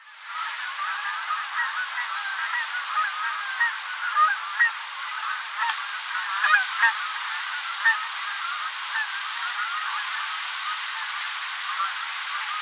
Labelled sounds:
Canada Goose (Branta canadensis)
- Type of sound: call
- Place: Cobourg, Northumberland County, Ontario, Canada
- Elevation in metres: 70
- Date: 2014-11-23 08:30